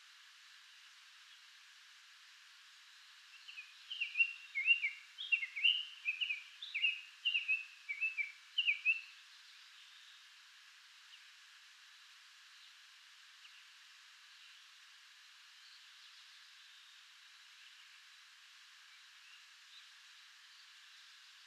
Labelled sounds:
Summer Tanager (Piranga rubra)
- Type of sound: song